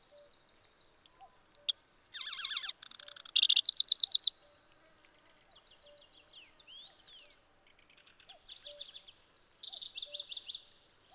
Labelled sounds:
Pallas's Grasshopper Warbler (Helopsaltes certhiola)
- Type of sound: song